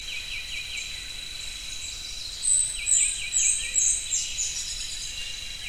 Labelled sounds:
Stripe-throated Hermit (Phaethornis striigularis)
- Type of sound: flight call
- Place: Bonampak, Chiapas, Mexico
- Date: 2003-04-09 08:00
- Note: ID certainty 100%. (Archiv. tape 163 side A track 1 seq. B)